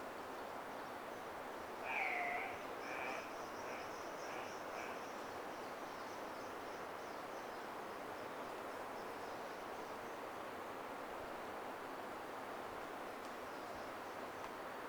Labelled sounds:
Andean Cock-of-the-rock (Rupicola peruvianus)
- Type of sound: song